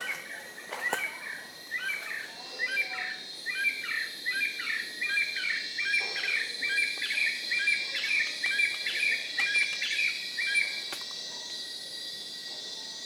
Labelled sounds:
Black Nunbird (Monasa atra)
- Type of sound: song
- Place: Manaus, Amazonas, Brazil
- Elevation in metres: 110
- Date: 2019-08-12 10:30